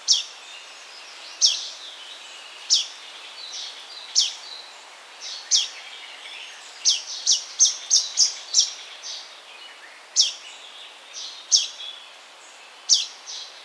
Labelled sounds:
Common Chaffinch (Fringilla coelebs)
- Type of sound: begging call